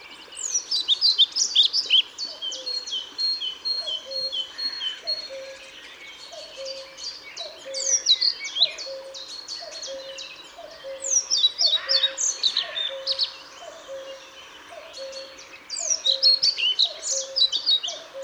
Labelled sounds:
European Pied Flycatcher (Ficedula hypoleuca)
- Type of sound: song